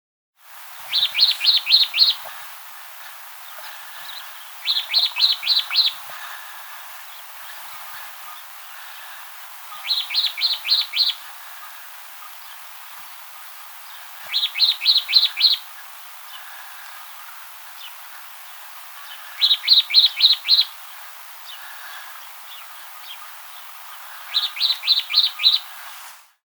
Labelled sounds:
Sombre Tit (Poecile lugubris)
- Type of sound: song
- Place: Ćafa, Glavni grad Podgorica, Montenegro
- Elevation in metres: 90
- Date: 2017-03-21 11:00